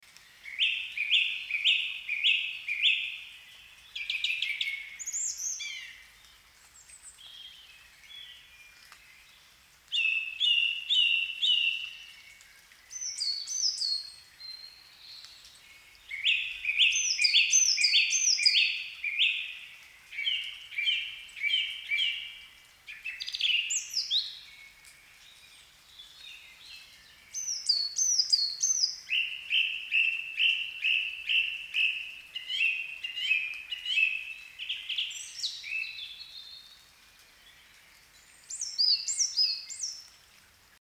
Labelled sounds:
Song Thrush (Turdus philomelos)
- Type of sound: song
- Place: Saint-Christophe, Savoie, Auvergne-Rhône-Alpes, France
- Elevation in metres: 600
- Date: 2017-04-29 08:30
- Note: Enregistrement dans une gorge très humide. Temps froid pour la saison. Il y a un peu de neige